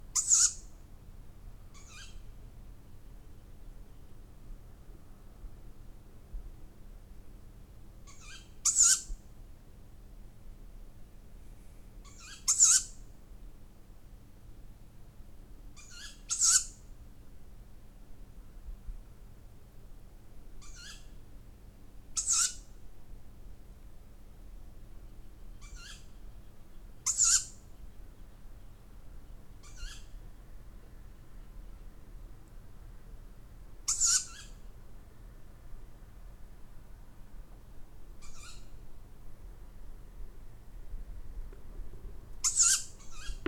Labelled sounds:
Tawny Owl (Strix aluco)
- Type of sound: begging call
- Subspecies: sylvatica
- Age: juvenile
- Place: Ryedale District (near Helperthorpe), North Yorkshire, England, United Kingdom
- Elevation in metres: 90
- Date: 2012-08-04 22:45
- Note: Two Tawny owl fledglings ... parabolic reflector ... not filtered